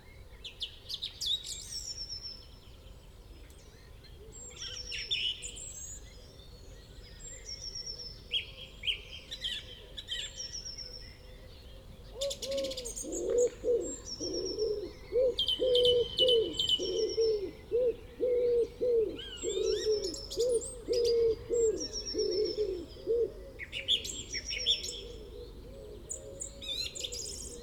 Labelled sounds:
Common Wood Pigeon (Columba palumbus)